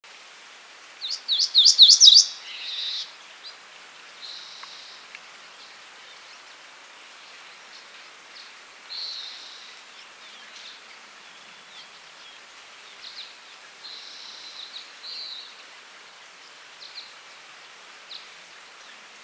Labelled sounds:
MacGillivray's Warbler (Geothlypis tolmiei)
- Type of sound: song
- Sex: male
- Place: Buckhorn Campground, San Gabriel Mountains, Los Angeles County, California, United States
- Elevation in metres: 2000
- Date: 2015-05-11 07:00